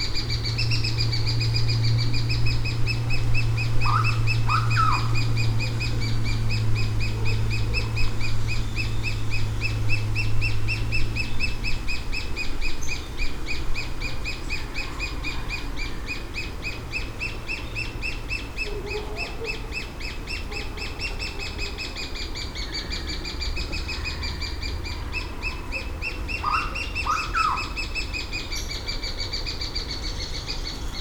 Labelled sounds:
Lesser Woodcreeper (Xiphorhynchus fuscus)
- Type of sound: song